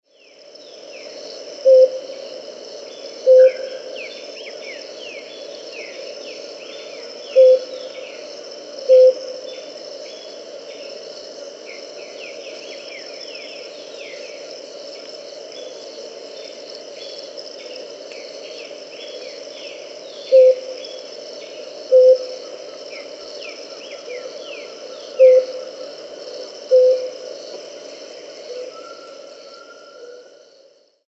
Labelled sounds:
Blue Ground Dove (Claravis pretiosa)
- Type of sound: song
- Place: Reserva Arroyo Blanco-Las Ninas, Amambay, Paraguay
- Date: 2000-10-26